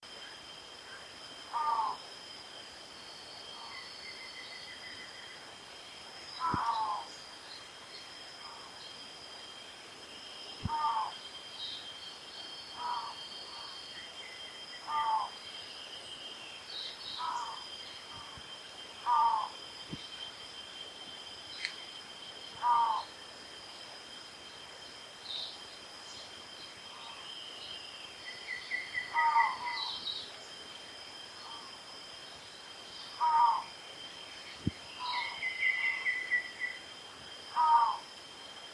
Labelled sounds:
Keel-billed Motmot (Electron carinatum)
- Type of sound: song
- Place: PANACAM, Lodge, Honduras
- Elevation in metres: 800
- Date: 2014-04-02 07:00